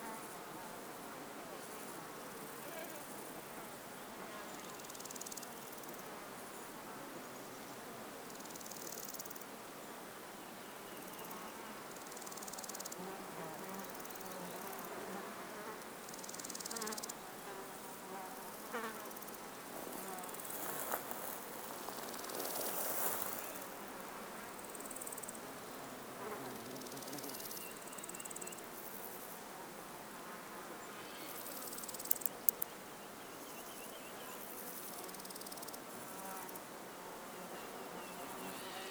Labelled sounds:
Iberian Field Grasshopper (Chorthippus jacobsi)
- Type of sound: calling song
- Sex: male
- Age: adult
- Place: (Extremadura - Cáceres);Garganta del Hospital, E of Navalvillar de Ibor, 2016-06-28 loc 2, Spain
- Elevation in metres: 1030
- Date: 2016-06-28 12:07